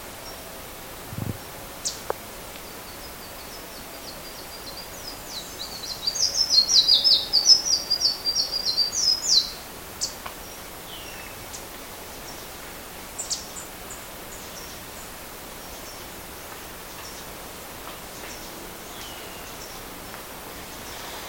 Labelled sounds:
Golden-fronted Whitestart (Myioborus ornatus)
- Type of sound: song
- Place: Sonsón, Antioquia, Vereda San Francisco, Cerro de las Palomas, Páramo de Sonsón, Colombia
- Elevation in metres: 2800
- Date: 2010-01-06 07:10
- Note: OHM067A 2539. Un individuo en bandada mixta en robledal. 20m del micrófono